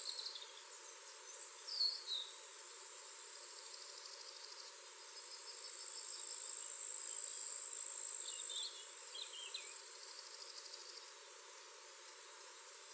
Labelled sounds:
European Robin (Erithacus rubecula)
- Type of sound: song